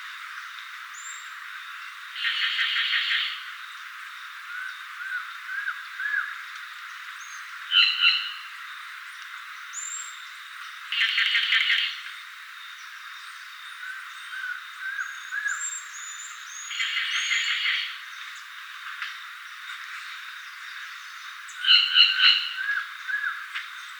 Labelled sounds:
Inca Jay (Cyanocorax yncas)
- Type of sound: song